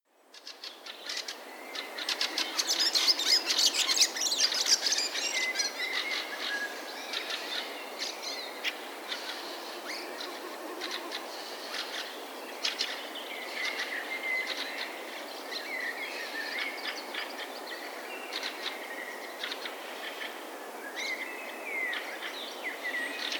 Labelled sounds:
Fieldfare (Turdus pilaris)
- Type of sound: call, flight call, song
- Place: Ruotila, Kouvola, Kymenlaakso, Finland
- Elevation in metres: 40
- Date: 2017-05-13 02:20